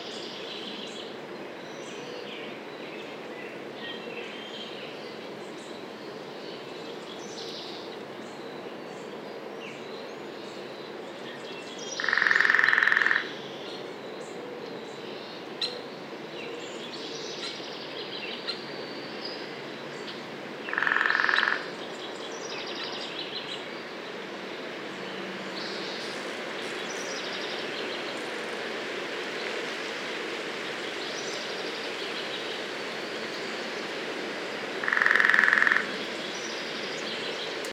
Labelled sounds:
Nuttall's Woodpecker (Dryobates nuttallii)
- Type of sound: drumming